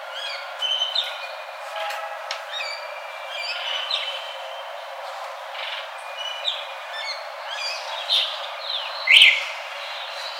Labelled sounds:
Light-vented Bulbul (Pycnonotus sinensis)
- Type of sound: call